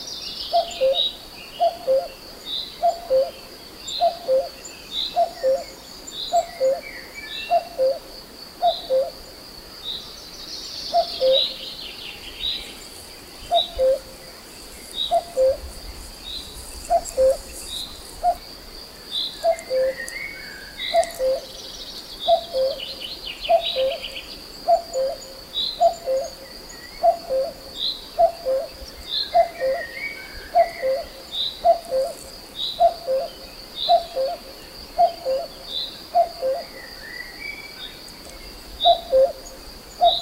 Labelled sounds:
Common Cuckoo (Cuculus canorus)
- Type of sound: song